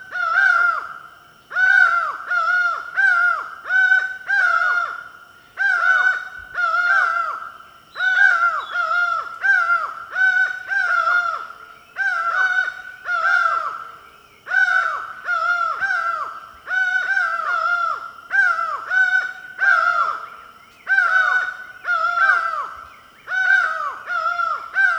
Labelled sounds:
Laughing Falcon (Herpetotheres cachinnans)
- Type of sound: song